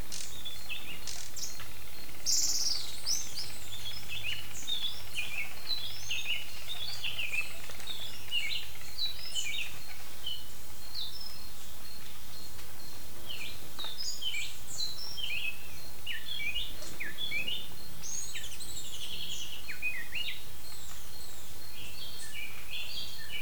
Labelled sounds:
Grey-breasted Wood Wren (Henicorhina leucophrys)
- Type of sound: song